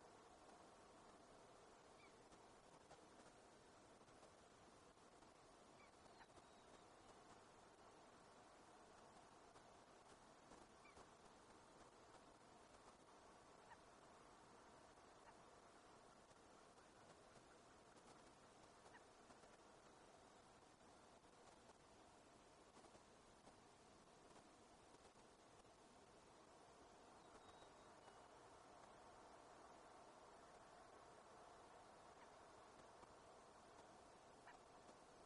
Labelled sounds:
White-tailed Ptarmigan (Lagopus leucura)